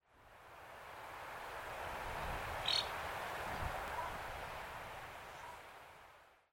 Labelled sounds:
Ring Ouzel (Turdus torquatus)
- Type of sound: aberrant, call
- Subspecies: torquatus
- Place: Kilnsea, East Riding of Yorkshire, England, United Kingdom
- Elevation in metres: 0
- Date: 2021-12-09 10:30
- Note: This striking, partially leucistic individual [white face], has been present around the Kilnsea / Spurn NR, East Yorkshire canal zone / Triangle area since mid-November. Often heard giving the 'typical' tchack, tchuck type calls but more frequently located when heard uttering these relatively quiet rolling calls - often from within bushes or dense vegetation. Presumed ssp. torquatus